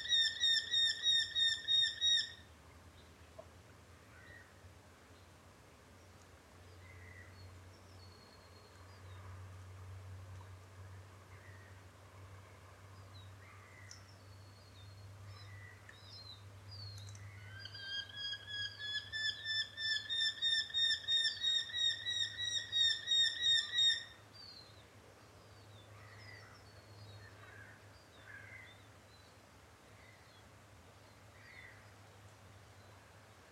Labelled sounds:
Eurasian Hobby (Falco subbuteo)